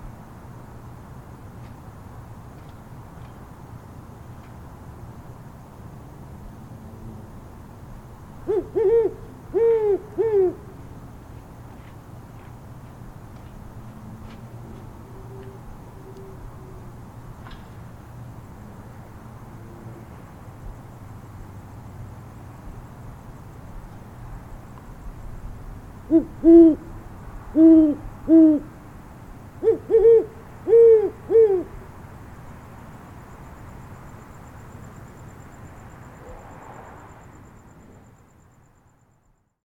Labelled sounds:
Great Horned Owl (Bubo virginianus)
- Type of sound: song